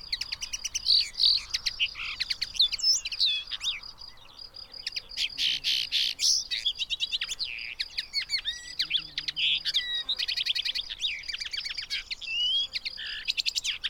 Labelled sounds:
Common Linnet (Linaria cannabina)
- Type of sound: song